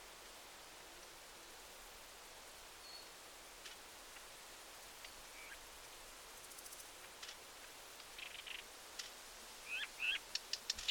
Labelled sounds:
Blyth's Reed Warbler (Acrocephalus dumetorum)